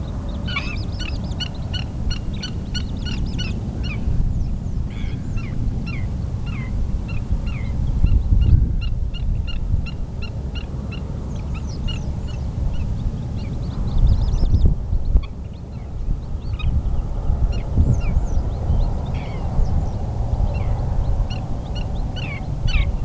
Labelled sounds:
Black-winged Stilt (Himantopus himantopus)